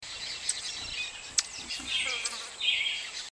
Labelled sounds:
Grey-breasted Sabrewing (Campylopterus largipennis)
- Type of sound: call
- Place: Amazonia Lodge, Manu, Madre de Dios, Peru
- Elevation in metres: 480
- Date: 2016-12-27